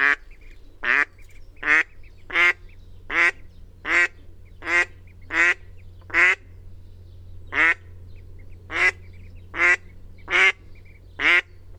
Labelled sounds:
Gadwall (Mareca strepera)
- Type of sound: alarm call